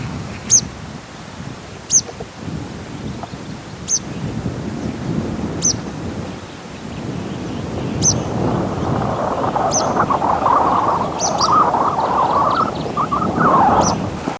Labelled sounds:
Eastern Yellow Wagtail (Motacilla tschutschensis)
- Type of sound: flight call
- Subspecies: macronyx
- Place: Khalkhgol delta, Buir Nuur, Khalkhgol, Dornod, Mongolia
- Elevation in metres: 600
- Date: 2019-07-17 13:00